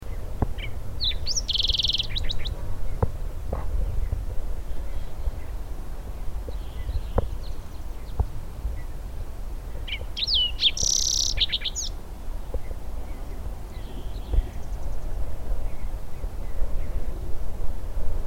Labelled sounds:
Green-tailed Towhee (Pipilo chlorurus)
- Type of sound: song
- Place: Yellowjacket Pass Relay Station, San Juan NF (near Bayfield), Archuleta County, Colorado, United States
- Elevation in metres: 2500
- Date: 2014-06-20 20:25
- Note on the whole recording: Bird singing from large gambel oak thicket just off main gravel road up to relay station. Some handling and wind jostling. Signal amplified several dB